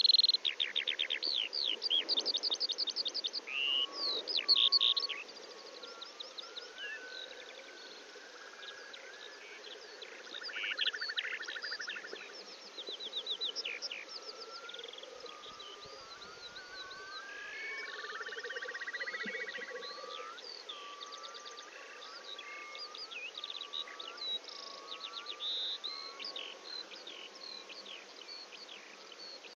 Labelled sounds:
Eurasian Whimbrel (Numenius phaeopus)